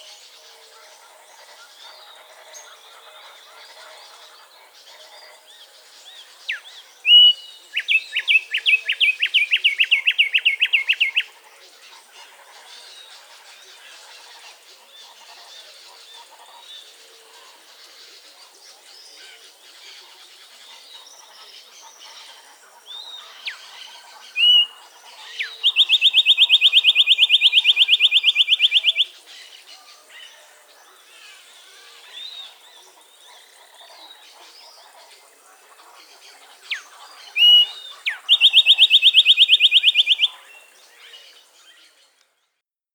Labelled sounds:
Black-striped Sparrow (Arremonops conirostris)
- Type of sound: song